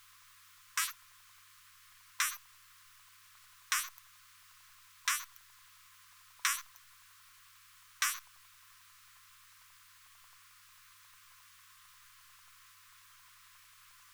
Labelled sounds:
More-modest Plump Bush-cricket (Isophya modestior)
- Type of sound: calling song